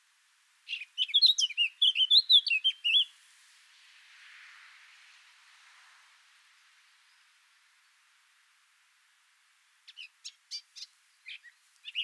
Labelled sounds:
Eurasian Blackcap (Sylvia atricapilla)
- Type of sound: song
- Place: Limoges, Haute-Vienne, Nouvelle-Aquitaine, France
- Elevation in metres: 220
- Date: 2019-03-29 12:09